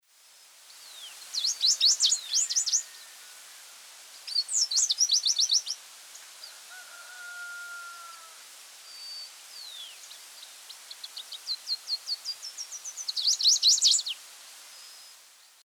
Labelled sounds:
Yellow-headed Brushfinch (Atlapetes flaviceps)
- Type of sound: Song
- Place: Finca Yerbabuenal (sobre Toche), canon del rio Toche, Tolima, Colombia
- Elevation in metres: 2400
- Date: 1998-06-24 06:09